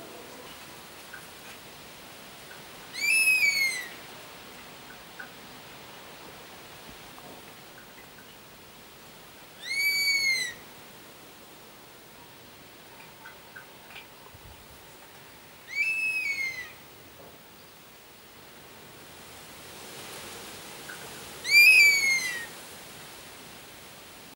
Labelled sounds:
European Honey Buzzard (Pernis apivorus)
- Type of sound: call